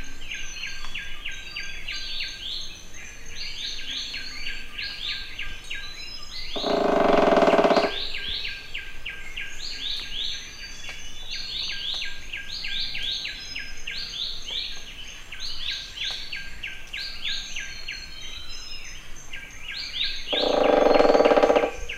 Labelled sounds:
Pale-headed Woodpecker (Gecinulus grantia)